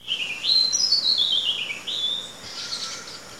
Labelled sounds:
Canyon Wren (Catherpes mexicanus)
- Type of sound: song
- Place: Gomez Farias area, Tamaulipas 100 -, Mexico
- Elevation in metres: 1000
- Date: 2000-06-05 10:00